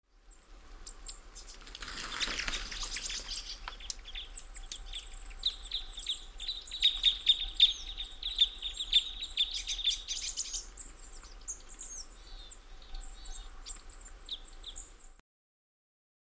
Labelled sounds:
Red Crossbill (Loxia curvirostra)
- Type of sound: flight call
- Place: Mława (near Mlawa), Mława County, Masovian Voivodeship, Poland
- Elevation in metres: 160
- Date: 2017-01-15 11:00